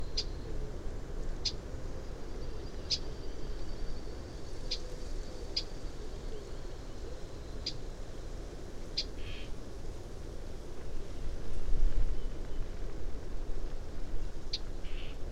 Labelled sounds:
Common Whitethroat (Curruca communis)
- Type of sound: call
- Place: Ireland (near Buttevant), Cork, County Cork, Ireland
- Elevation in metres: 90
- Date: 2021-06-24 20:00